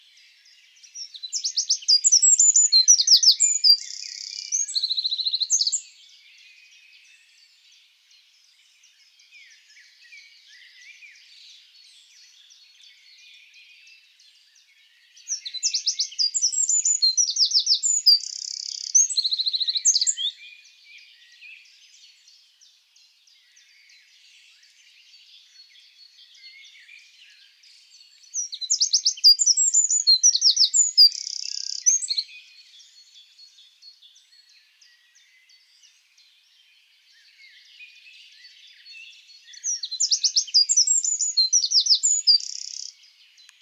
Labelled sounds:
Eurasian Wren (Troglodytes troglodytes)
- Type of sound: song
- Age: adult
- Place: Hersfeld-Rotenburg (near Wildeck), Kassel, Hessen, Germany
- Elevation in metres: 220
- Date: 2022-06-01 05:30